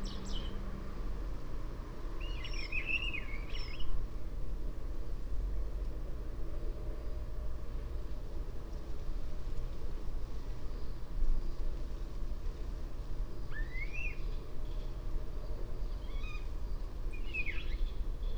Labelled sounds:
Common Starling (Sturnus vulgaris)
- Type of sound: song